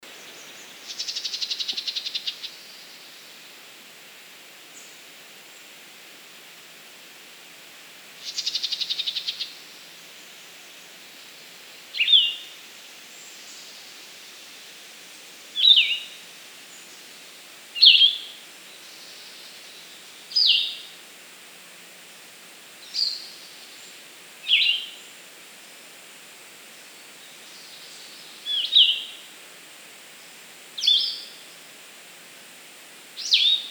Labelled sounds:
Blue-headed Vireo (Vireo solitarius)
- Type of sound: call, song
- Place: Roan Mountain, Carter County, Tennessee, United States
- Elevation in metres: 800
- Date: 2016-08-04 14:40